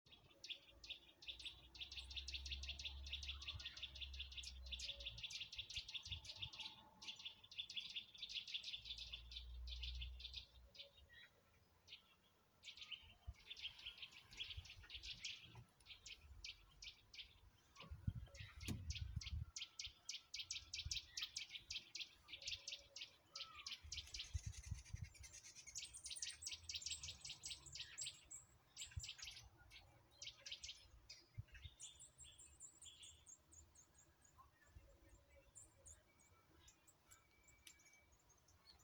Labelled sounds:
Eurasian Nuthatch (Sitta europaea)
- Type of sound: alarm call, call
- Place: Arrondissement de Chartres (near Saint-Prest), Eure-et-Loir, Centre-Val de Loire, France
- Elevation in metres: 130
- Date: 2021-12-25 12:15
- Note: Plusieurs individus, vocalisant dans les arbres devant chez moi. Deux individus se poursuivent et un autre lance de puissants cris